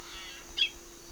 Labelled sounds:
Grey Seedeater (Sporophila intermedia)
- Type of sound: call
- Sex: male
- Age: adult
- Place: Rio Napo river island (near Nuevo Rocafuerte), Orellana, Ecuador
- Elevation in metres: 180
- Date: 2023-08-09 06:30
- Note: First documented record for Ecuador. Adult male, seemingly territorial, on a young river island, just within Ecuadorian territory and right at the border with Peru. Observed together with Jiovanny Rivadeneira, Lazar Brinkhuizen, Alwin van Lubeck & Andre-Willem Faber. Very similar-looking Slate-colored Seedeater excluded principally by song, but also by plumage, behavior, and habitat. I discovered the bird in the afternoon of the 8th as its song caught my attention. A very brief view of a seedeater spec perched in a tree top raised immediate excitement because what I saw did not fit any of the expected Sporophila species. The following morning, we successfully relocated the bird in the same spot where it vigorously responded to tape playback. We were able to record its song and call, and also get good photo and video documentation. Interestingly, the general area in this part of Amazonia is rather pristine, and one would rather expect the occurrence/expansion of Grey Seedeater to take place in heavily deforested areas (connecting habitats with Colombian populations). The location of this bird was therefore rather unexpected. Given the extremely close proximity to Peru (< 100m), this record could be regarded as a new species to both Ecuador and Peru